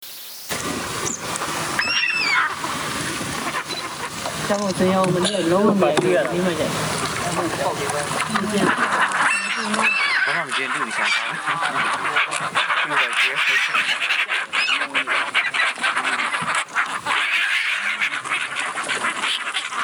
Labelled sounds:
Brown-headed Gull (Chroicocephalus brunnicephalus)
- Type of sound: call
- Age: adult
- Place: Mohnyin (near Nam Pa Te), Mohnyin, Kachin, Myanmar
- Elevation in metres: 170
- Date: 2018-01-10 10:00